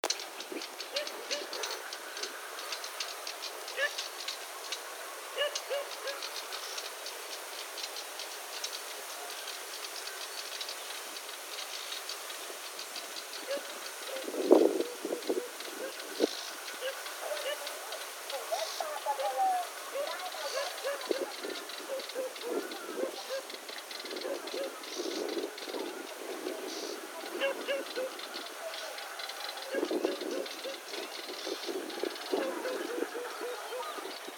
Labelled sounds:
Black-browed Reed Warbler (Acrocephalus bistrigiceps)
- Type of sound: call
- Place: Tambon Hat Chao Samran, Amphoe Mueang Phetchaburi, Chang Wat Phetchaburi, Thailand
- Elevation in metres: 0
- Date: 2018-01-04 07:30